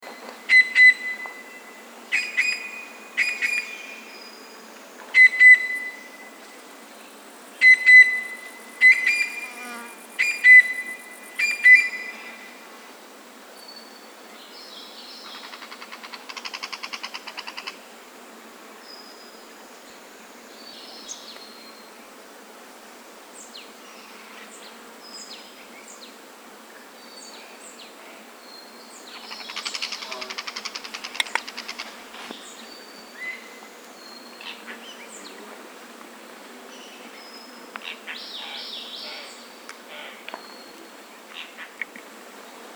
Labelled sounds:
Chestnut-winged Cuckoo (Clamator coromandus)
- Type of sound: call, song
- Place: hills near Changqing town, Shaanxi, China
- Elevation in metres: 1400
- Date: 2012-06-24 10:30
- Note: Two birds on this track, one nearby and the other a little way off. Singing at the beginning of the track and making quiet rapid calling notes towards the middle and end. In the treetops in tall mixed hill forest